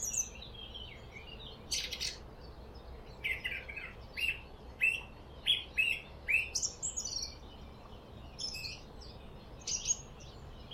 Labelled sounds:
Song Thrush (Turdus philomelos)
- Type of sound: song